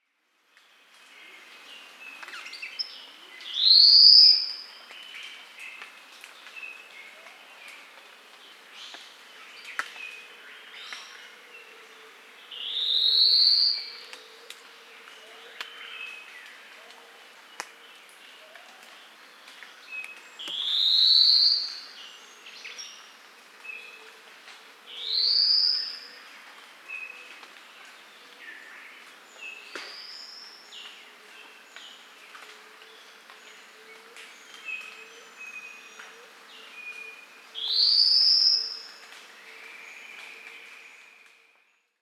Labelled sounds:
Fernwren (Oreoscopus gutturalis)
- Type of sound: call
- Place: Mt Lewis, Atherton Tableland, Qld, Australia
- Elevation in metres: 1000
- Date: 2017-01-24 08:00